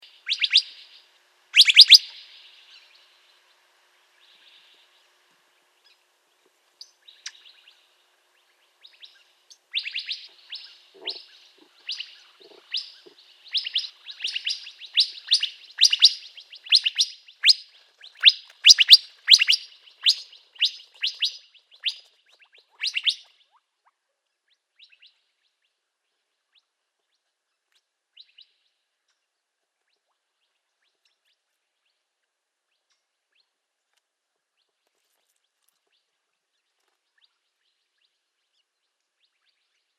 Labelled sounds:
Curve-billed Thrasher (Toxostoma curvirostre)
- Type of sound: dawn calling
- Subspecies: celsum
- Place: Portal, Arizona, United States
- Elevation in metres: 1400
- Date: 2020-09-15 05:39
- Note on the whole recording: dawn calling by multiple birds, a couple moving around and coming much closer; distant churring (4:03 to 5:18) and closer churring toward the end (5:32+); brief dawn song, but only from distant birds; multiple territories audible